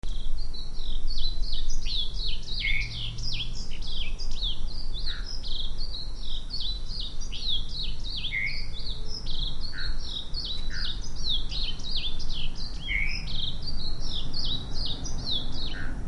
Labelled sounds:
Rose-bellied Bunting (Passerina rositae)
- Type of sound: song
- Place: km 10 Arriga Foothills, Chiapas, Mexico
- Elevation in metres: 300
- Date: 2007-06-11 16:50
- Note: Banded Wren calling frog-like